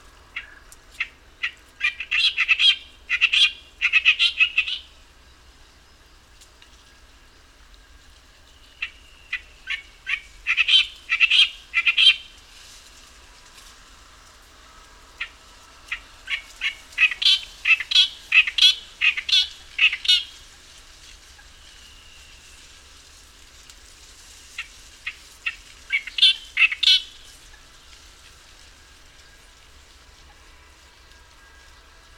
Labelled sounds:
Clamorous Reed Warbler (Acrocephalus stentoreus)
- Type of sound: song